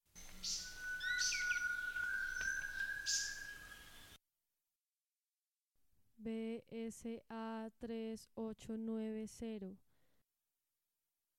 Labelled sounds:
Variegated Tinamou (Crypturellus variegatus)
- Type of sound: song
- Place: PNN Chiribiquete, Solano, Caquetá, Colombia
- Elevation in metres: 350
- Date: 2000-01-01